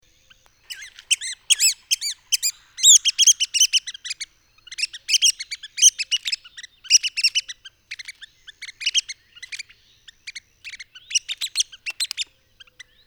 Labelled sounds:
Red-cockaded Woodpecker (Leuconotopicus borealis)
- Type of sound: call
- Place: Three Lakes WMA, Prairie Lakes Unit, Osceola Co., Florida, United States
- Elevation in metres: 20
- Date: 2012-05-21 06:40
- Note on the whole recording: natural vocalizations; calls from a lone male bird in pine-palmetto savannah